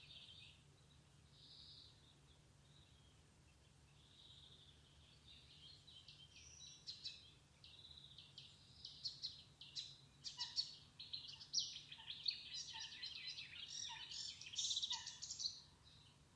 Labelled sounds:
Marsh Warbler (Acrocephalus palustris)
- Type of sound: song